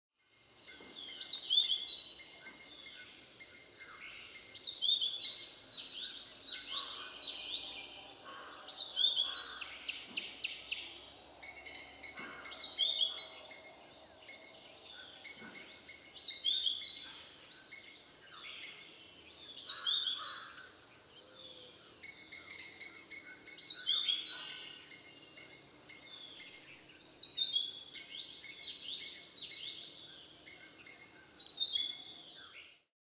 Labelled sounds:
Grey-headed Canary-flycatcher (Culicicapa ceylonensis)
- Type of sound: song
- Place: Surrey Birds Sanctuary, Sri Lanka
- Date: 2016-03-25 7:30